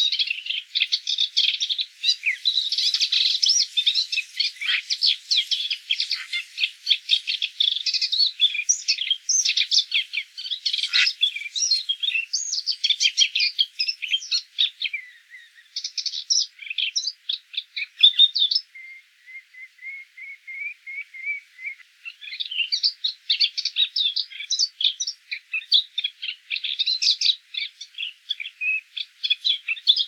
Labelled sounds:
Moustached Warbler (Acrocephalus melanopogon)
- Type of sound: song